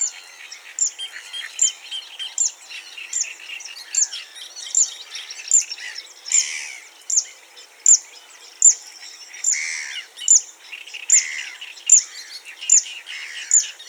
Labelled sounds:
Zitting Cisticola (Cisticola juncidis)
- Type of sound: song